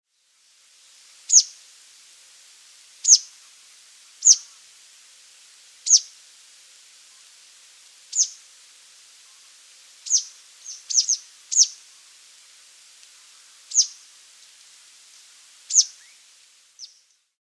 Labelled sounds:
Citrine Wagtail (Motacilla citreola)
- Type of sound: call
- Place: Keoladeo National Park, Rajasthan, India
- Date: 1999-12-26